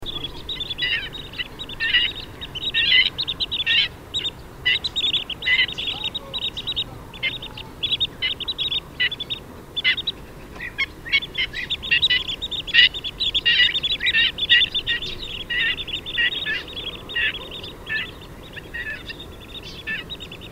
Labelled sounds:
Black-winged Stilt (Himantopus himantopus)
- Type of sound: flight call
- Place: Corigliano Calabro, Cosenza, Calabria, Italy
- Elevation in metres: 0
- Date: 2013-08-08 07:02
- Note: A group of about 20 individuals